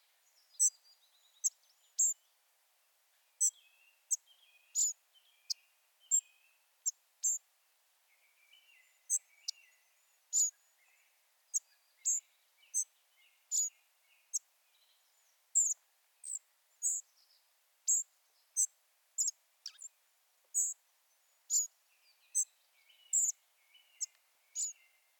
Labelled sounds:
Spotted Flycatcher (Muscicapa striata)
- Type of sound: song